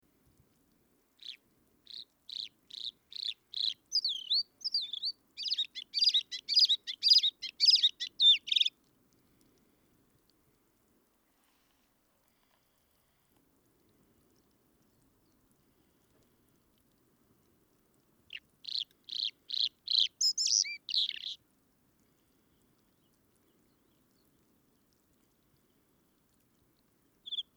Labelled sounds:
Bluethroat (Luscinia svecica)
- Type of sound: imitation, song, mimicry/imitation
- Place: Folldal kommune, Innlandet, Norway
- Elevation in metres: 1000
- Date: 2021-06-01 12:23